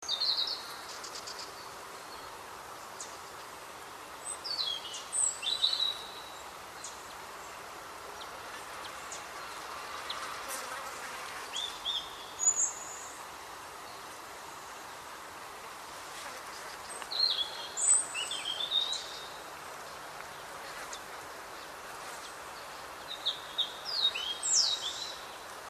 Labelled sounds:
European Robin (Erithacus rubecula)
- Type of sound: song
- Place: Sítio de Cabanas, São Vicente, Braga, Braga, Portugal
- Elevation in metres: 150
- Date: 2019-10-11 11:27